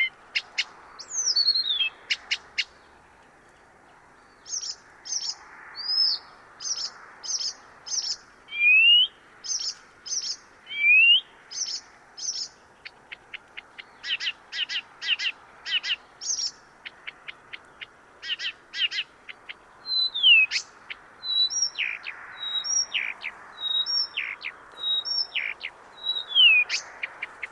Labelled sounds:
Blyth's Reed Warbler (Acrocephalus dumetorum)